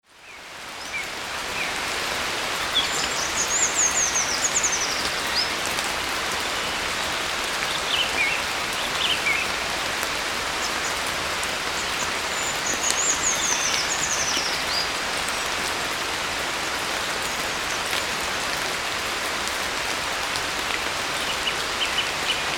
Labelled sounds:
Eurasian Treecreeper (Certhia familiaris)
- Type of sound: song
- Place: Naturpark Stromberg-Heuchelberg, Baden-Württemberg, Germany
- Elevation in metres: 340
- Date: 2014-05-01
- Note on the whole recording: Pouring rain ain't no reason to stop singing